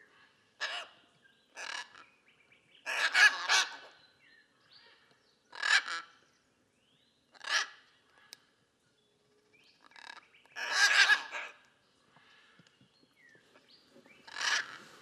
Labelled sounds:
Military Macaw (Ara militaris)
- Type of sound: call